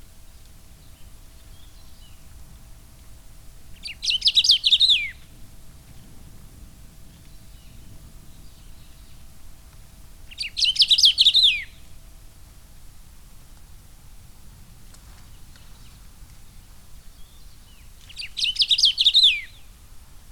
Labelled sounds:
Black-throated Saltator (Saltatricula atricollis)
- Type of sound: song